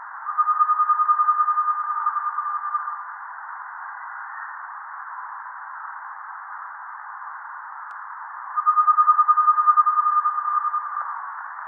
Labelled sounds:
Amazonian Pygmy Owl (Glaucidium hardyi)
- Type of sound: call
- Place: Cristalino Jungle Lodge, MT, Brazil
- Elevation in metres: 260
- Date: 2017-09-01 21:00